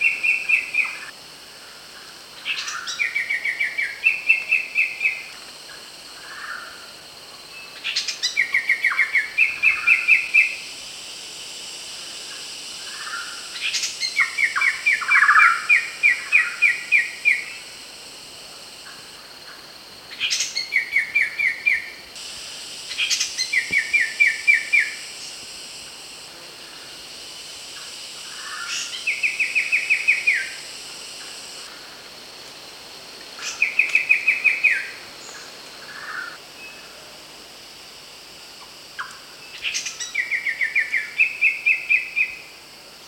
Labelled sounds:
Penan Bulbul (Alophoixus ruficrissus)